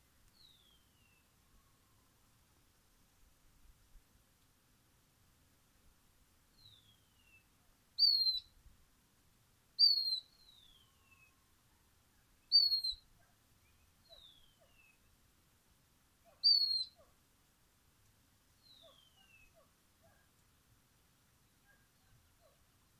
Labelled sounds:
Northern Beardless Tyrannulet (Camptostoma imberbe)
- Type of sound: call